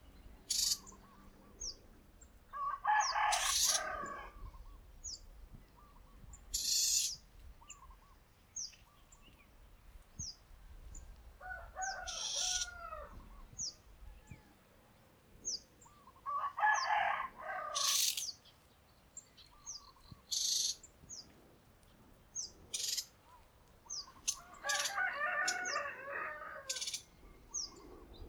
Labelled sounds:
Thick-billed Warbler (Arundinax aedon)
- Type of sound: call
- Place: Bang Pu Mai (near Phraeksa), Mueang Samut Prakan District, Samut Prakan, Thailand
- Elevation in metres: 0
- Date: 2023-12-28 08:56